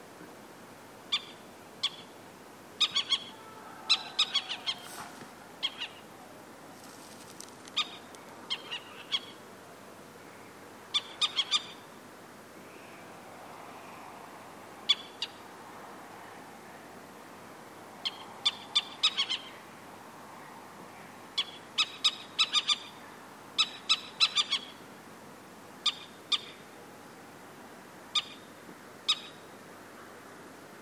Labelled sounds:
Little Owl (Athene noctua)
- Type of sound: song